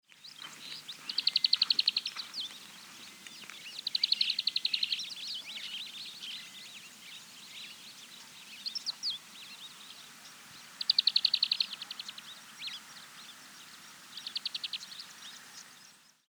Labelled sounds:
Karoo Lark (Calendulauda albescens)
- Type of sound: call
- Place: Langebaan Country Estate, Western Cape, South Africa
- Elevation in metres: 10
- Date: 2017-06-27 07:00
- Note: Clicking and soft whistling calls from a pair in low scrub on the West Coast